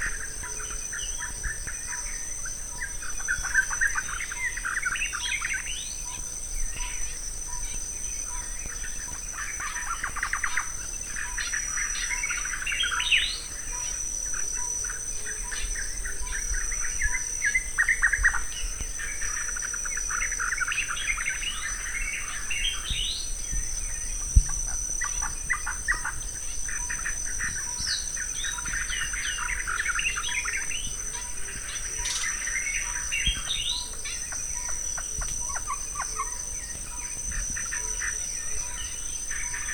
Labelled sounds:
Western Nicator (Nicator chloris)
- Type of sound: song